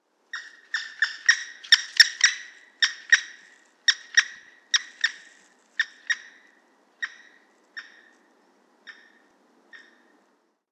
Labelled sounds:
Grey-headed Woodpecker (Picus canus)
- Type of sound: call
- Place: Överrödå, Umeå, Västerbottens län, Sweden
- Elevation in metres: 280
- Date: 2021-11-10 09:00